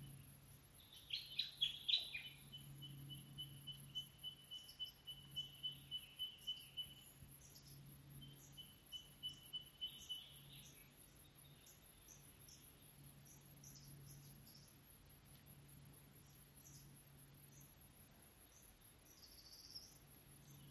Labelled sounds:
Yellow-faced Honeyeater (Caligavis chrysops)
- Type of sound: song